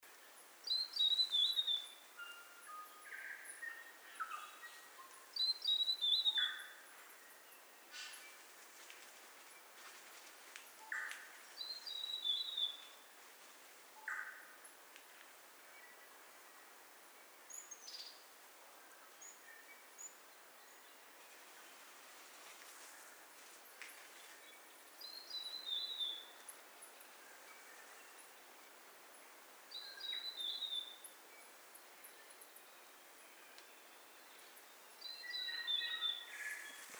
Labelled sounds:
Tomtit (Petroica macrocephala)
- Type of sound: song
- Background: Rifleman (Acanthisitta chloris), Tui (Prosthemadera novaeseelandiae)
- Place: Ulva Island, New Zealand
- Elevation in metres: 50
- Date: 2014-11-23 15:30
- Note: Natural song from an unseen bird about 10m up in canopy of native forest